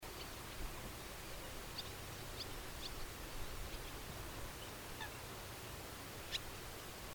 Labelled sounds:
Barn Swallow (Hirundo rustica)
- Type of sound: call
- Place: saldi pond, India
- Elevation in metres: 10
- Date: 2012-02-11